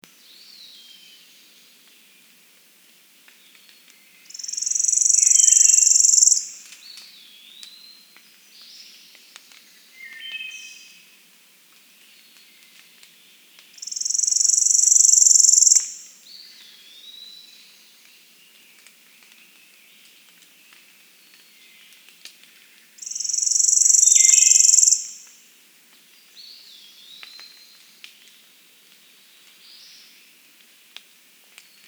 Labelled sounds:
Worm-eating Warbler (Helmitheros vermivorum)
- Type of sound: song
- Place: Timber Crest Rd, Nashville, Brown County, Indiana, United States
- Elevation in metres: 240
- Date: 2017-07-05 07:29
- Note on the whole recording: Extended cut of XC378980. Naturally, the volume changes with the direction the bird is facing